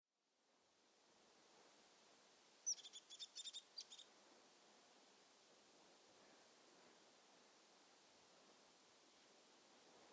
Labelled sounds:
European Crested Tit (Lophophanes cristatus)
- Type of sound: call
- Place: Kollsnes, Øygarden, Vestland, Norway
- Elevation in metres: 30
- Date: 2020-10-23 11:10
- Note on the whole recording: Feeding bird